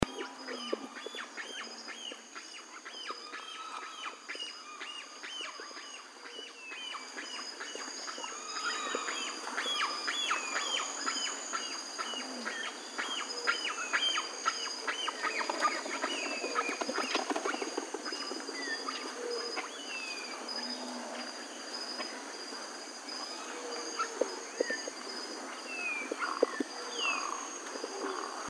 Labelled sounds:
Red-throated Piping Guan (Pipile cujubi)
- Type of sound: call
- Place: 10 km S Pocone on Transpantaneira, Mato Grosso, Brazil
- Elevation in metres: 115
- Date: 2011-02-24 05:55
- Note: Calls (in alarm over my presence) from two birds from crown of Cecropia over water, but flew upon closer approach. Not seen particularly well (throat color not seen; birds at this site have both blue and blue-and-red throats), so 'taxon' presumed